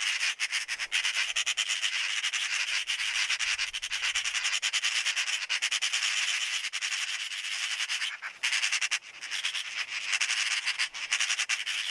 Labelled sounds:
Eurasian Magpie (Pica pica)
- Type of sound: call